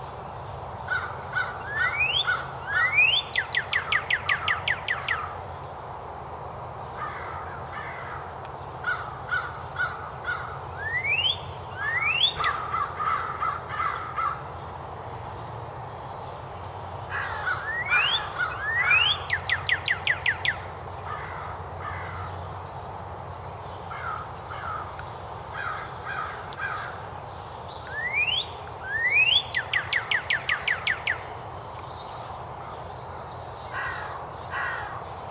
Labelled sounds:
Northern Cardinal (Cardinalis cardinalis)
- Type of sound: song